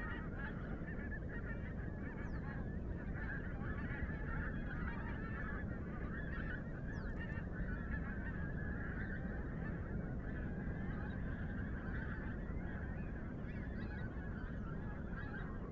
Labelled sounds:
Pink-footed Goose (Anser brachyrhynchus)